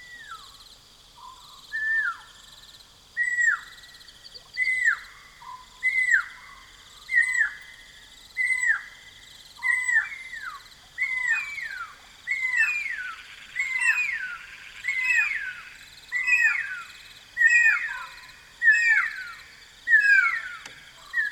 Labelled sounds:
Pearl-spotted Owlet (Glaucidium perlatum)
- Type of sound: song